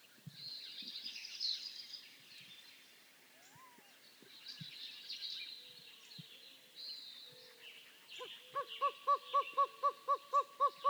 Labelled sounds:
Greater Roadrunner (Geococcyx californianus)
- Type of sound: song